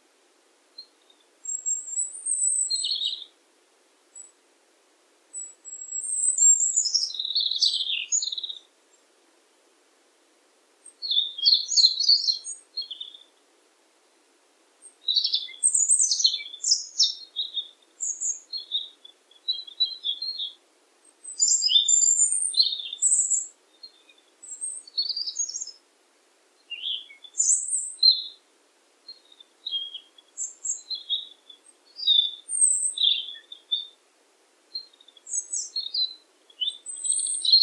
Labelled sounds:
European Robin (Erithacus rubecula)
- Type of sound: song